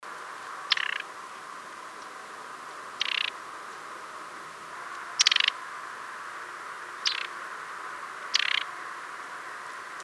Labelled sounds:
Sedge Warbler (Acrocephalus schoenobaenus)
- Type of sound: alarm call
- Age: adult
- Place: Gmina Pułtusk (near Pultusk), Pułtusk County, Masovian Voivodeship, Poland
- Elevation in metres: 80
- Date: 2013-07-03 6:12